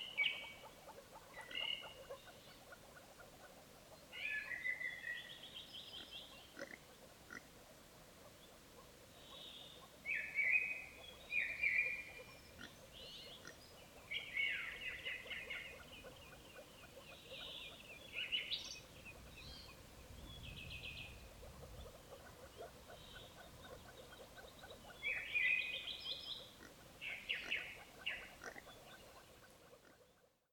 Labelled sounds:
Smew (Mergellus albellus)
- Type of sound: song